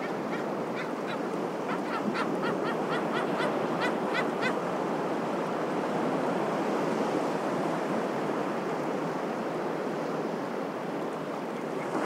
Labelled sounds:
Heermann's Gull (Larus heermanni)
- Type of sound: call